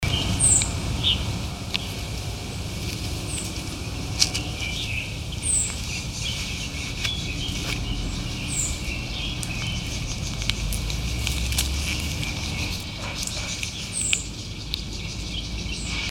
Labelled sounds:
Brown-headed Thrush (Turdus chrysolaus)
- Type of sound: call
- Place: Nanxing Project Area, Kaohsiung, Taiwan
- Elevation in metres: 10
- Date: 2010-04-17 13:18